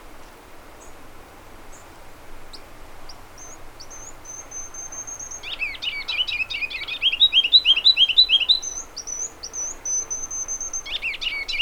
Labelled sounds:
Ruby-crowned Kinglet (Corthylio calendula)
- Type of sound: song